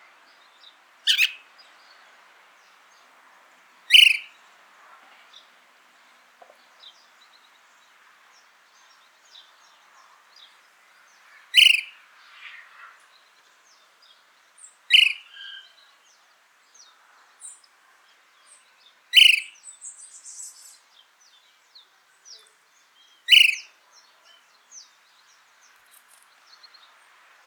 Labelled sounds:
Short-crested Flycatcher (Myiarchus ferox)
- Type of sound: call